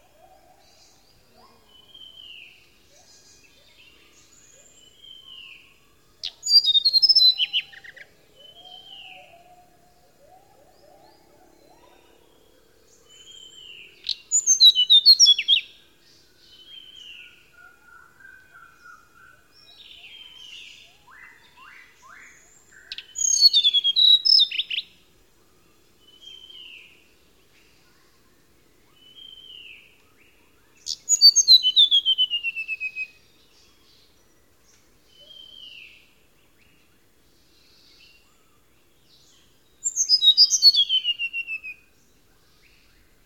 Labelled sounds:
Hill Blue Flycatcher (Cyornis whitei)
- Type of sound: song